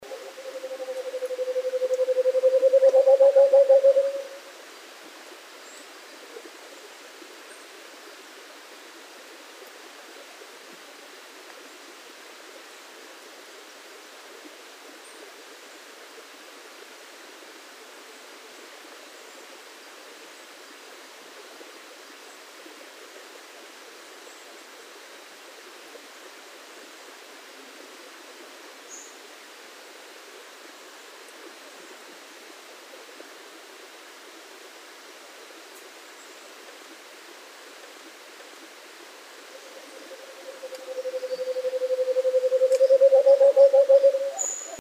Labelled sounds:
Scaled Antpitta (Grallaria guatimalensis)
- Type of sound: song
- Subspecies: regulus
- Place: Quebrada Mishquiyacu, Moyobamba, San Martin, Peru
- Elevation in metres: 1050
- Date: 2009-12-20 08:20